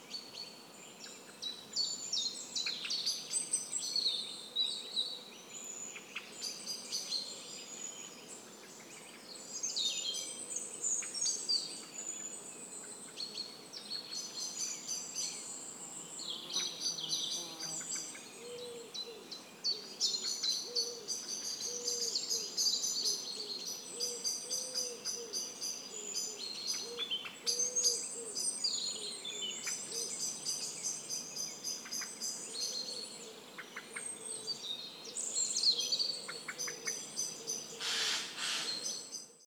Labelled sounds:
Eurasian Jay (Garrulus glandarius)
- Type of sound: alarm call